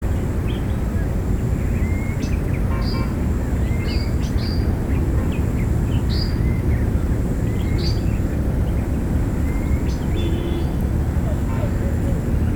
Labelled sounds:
Grey-headed Bulbul (Brachypodius priocephalus)
- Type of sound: call
- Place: Bardez (near Calangute), North Goa, Goa, India
- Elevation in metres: 10
- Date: 2013-12-18 08:00